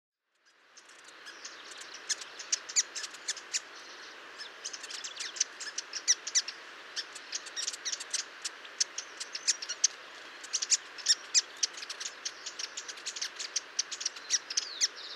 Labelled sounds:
White-throated Tyrannulet (Mecocerculus leucophrys)
- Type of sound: agitated calls
- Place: Potreros de Yala, Jujuy, Argentina
- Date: 2013-10-19 08:00